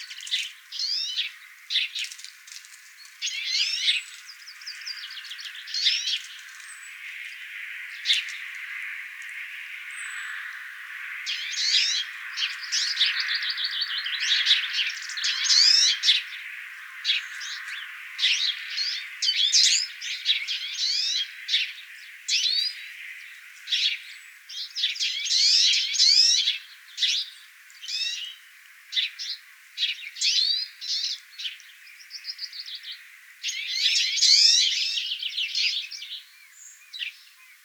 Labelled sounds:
Twite (Linaria flavirostris)